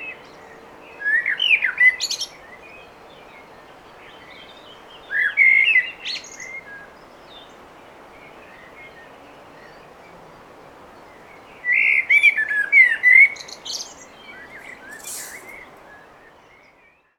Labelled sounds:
Common Blackbird (Turdus merula)
- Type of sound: song